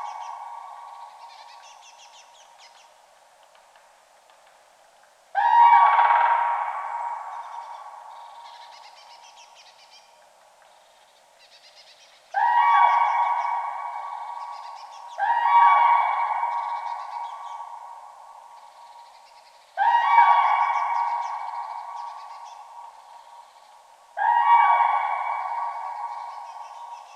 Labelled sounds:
Common Crane (Grus grus)